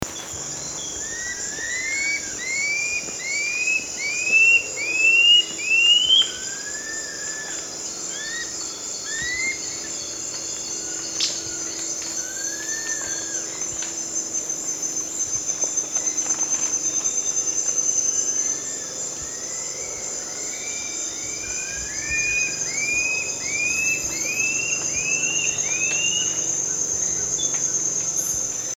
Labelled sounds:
Common Scale-backed Antbird (Willisornis poecilinotus)
- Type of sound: song
- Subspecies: griseiventris
- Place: Careiro, Amazonas, Brazil
- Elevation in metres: 20
- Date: 2020-07-10 07:00